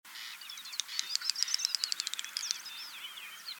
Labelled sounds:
Great Snipe (Gallinago media)
- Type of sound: song
- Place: Niirala, Tohmajärvi, North Karelia, Finland
- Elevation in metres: 80
- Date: 2008-06-17